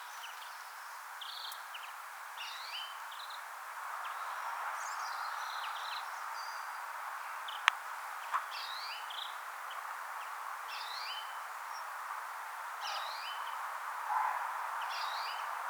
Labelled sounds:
European Greenfinch (Chloris chloris)
- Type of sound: call
- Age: adult
- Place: Arrondissement Mechelen (near Bornem), Antwerpen, Vlaams Gewest, Belgium
- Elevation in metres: 0
- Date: 2023-01-29 10:40
- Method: in the hand
- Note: 2 individuals chasing each other through shrubs